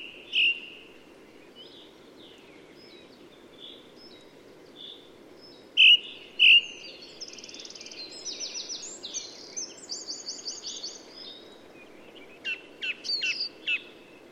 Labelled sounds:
Ring Ouzel (Turdus torquatus)
- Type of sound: song